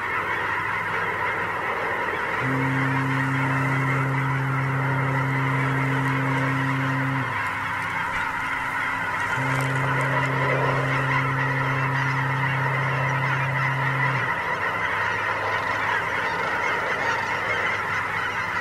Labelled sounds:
Cackling Goose (Branta hutchinsii)